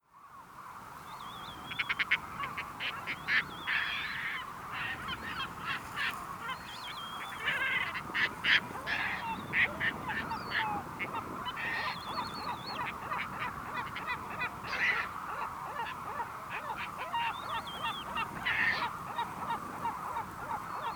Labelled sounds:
Caspian Tern (Hydroprogne caspia)
- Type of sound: begging call, call
- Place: Arles, Bouches-du-Rhône, Provence-Alpes-Côte d'Azur, France
- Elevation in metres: 0
- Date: 2015-09-26 19:00
- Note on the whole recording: An adult calling and a young begging. Migration stop-over. High-pass filter (500HZ, 6dB)